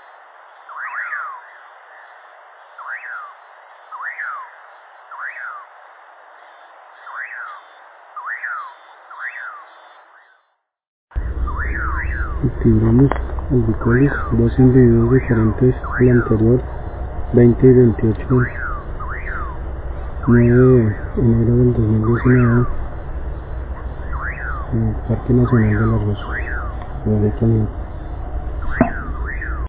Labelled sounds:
Pauraque (Nyctidromus albicollis)
- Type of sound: song